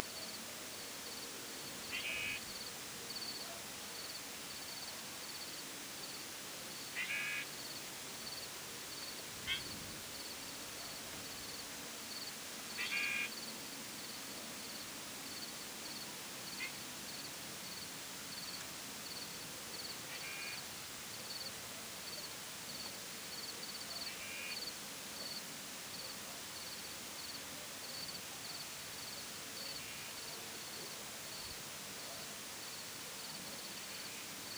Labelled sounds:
Trumpeter Finch (Bucanetes githagineus)
- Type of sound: call, flight call, nocturnal flight call
- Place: Safawi, Al-Badiah Ash-Shamaliyah District, Mafraq Governorate, Jordan
- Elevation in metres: 650
- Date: 2023-04-01 22:00